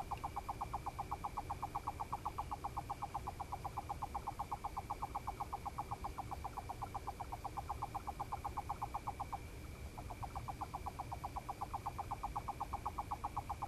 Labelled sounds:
Red-necked Nightjar (Caprimulgus ruficollis)